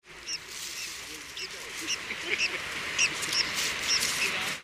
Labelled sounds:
Bearded Reedling (Panurus biarmicus)
- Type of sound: call
- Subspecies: biarmicus
- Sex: male
- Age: adult
- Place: Warsaw, Poland
- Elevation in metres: 100
- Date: 2020-01-18 13:00
- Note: informing call before take action to fly to other clump of reeds road/city noise in the background - little filtered only by high pass filter